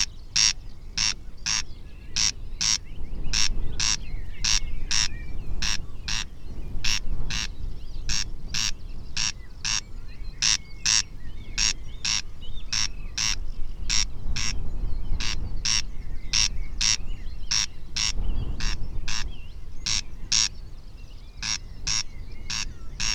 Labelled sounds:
Corn Crake (Crex crex)
- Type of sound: song